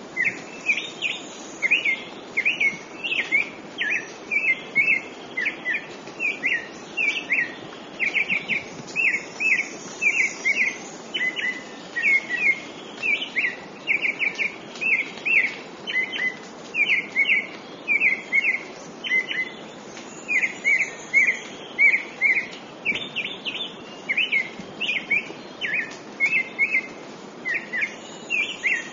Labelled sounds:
Chestnut-bellied Thrush (Turdus fulviventris)
- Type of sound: song